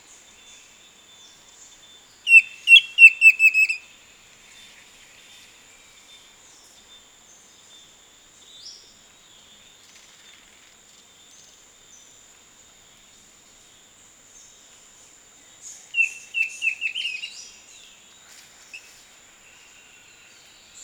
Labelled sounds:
Grey-collared Becard (Pachyramphus major)
- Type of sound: song